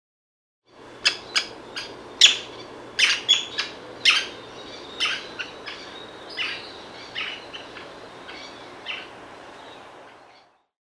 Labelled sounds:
Roseate Tern (Sterna dougallii)
- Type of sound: flight call
- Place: Marathon, Monroe, Florida, United States
- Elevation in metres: 0
- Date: 2014-05-25 07:09
- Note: at least one calling from pair flying near building where I presume they nest